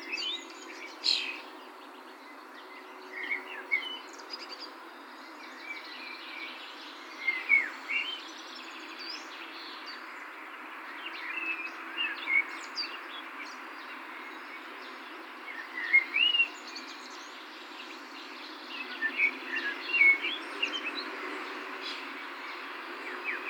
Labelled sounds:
Common Blackbird (Turdus merula)